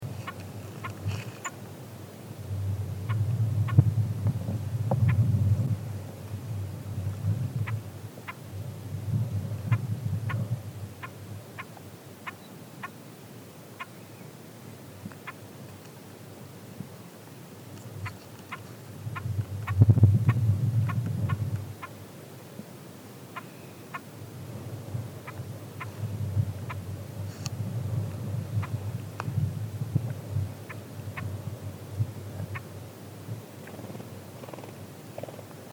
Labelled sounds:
Cactus Wren (Campylorhynchus brunneicapillus)
- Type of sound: call
- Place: Ajo Mtn Loop Drive, Organ Pipe Cactus NM, Pima County, Arizona, United States
- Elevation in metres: 550
- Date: 2014-01-06 10:00
- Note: Honking call notes from bird perched in teddy-bear cholla. Noise below 100 Hz filtered, and signal amplified several dB. Habitat is lowland Sonoran desert scrub